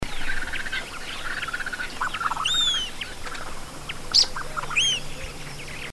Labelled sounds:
Black-faced Sandgrouse (Pterocles decoratus)
- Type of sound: flight call
- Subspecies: ellenbecki
- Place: Buffalo Springs NP, Kenya
- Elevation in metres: 900
- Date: 2018-11-16 07:35